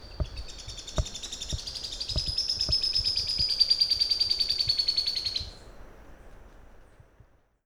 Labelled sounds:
Buff-fronted Foliage-gleaner (Dendroma rufa)
- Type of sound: song
- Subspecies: riveti
- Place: Pichincha: ridge between Río Mindo and Río Nambillo, 3 km SE Mindo, Ecuador
- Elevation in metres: 1600
- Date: 2022-02-03 09:00
- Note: Same ind as XC700869